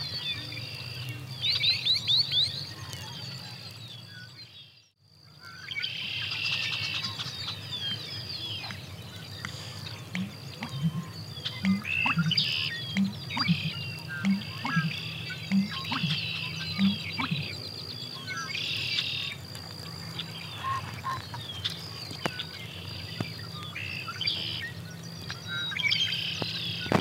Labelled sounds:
American Bittern (Botaurus lentiginosus)
- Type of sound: song